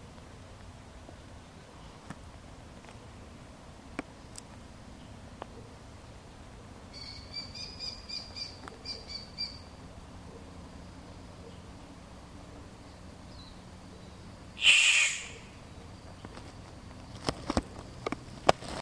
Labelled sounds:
Victoria's Riflebird (Ptiloris victoriae)
- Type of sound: call